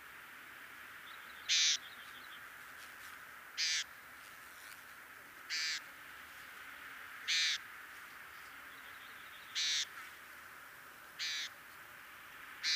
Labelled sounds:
Bewick's Wren (Thryomanes bewickii)
- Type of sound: call